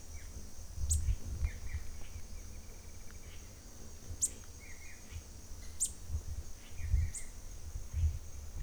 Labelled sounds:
Reddish Hermit (Phaethornis ruber)
- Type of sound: call, flight call
- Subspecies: ruber
- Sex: male
- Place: Rua Itália, Niterói, Rio de Janeiro, Brazil
- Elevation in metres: 90
- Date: 2021-02-20 08:50